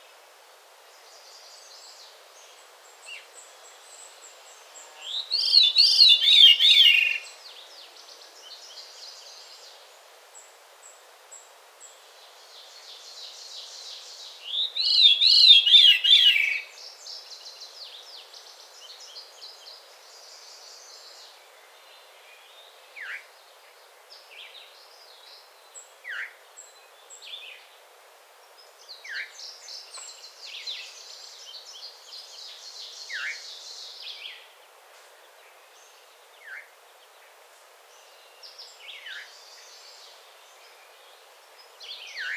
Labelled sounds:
Veery (Catharus fuscescens)